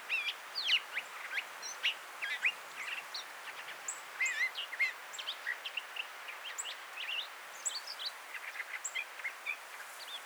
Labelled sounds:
Curve-billed Thrasher (Toxostoma curvirostre)
- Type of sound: song